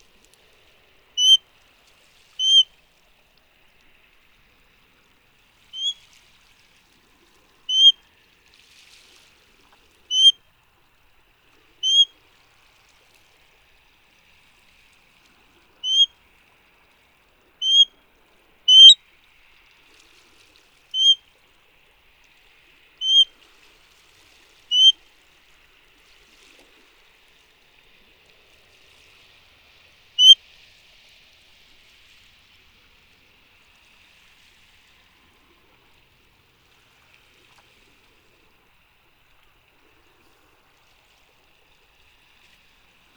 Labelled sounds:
Magellanic Oystercatcher (Haematopus leucopodus)
- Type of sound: call